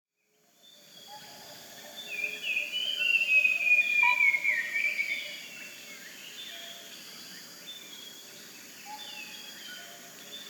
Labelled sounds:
Rufous-crowned Babbler (Malacopteron magnum)
- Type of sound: song
- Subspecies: saba
- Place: Mountain Lodge, Tawau Hills, Sabah, Borneo, Malaysia
- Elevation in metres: 700
- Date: 2019-09-07 16:30